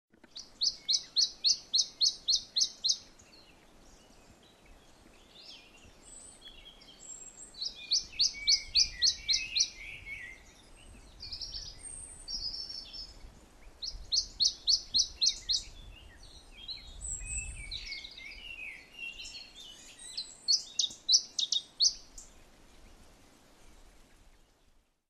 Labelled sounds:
Iberian Chiffchaff (Phylloscopus ibericus)
- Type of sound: song
- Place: Sierra de las Nieves (near Ojén), Málaga, Andalucía, Spain
- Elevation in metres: 400
- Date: 2014-03-23
- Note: Incomplete variant of song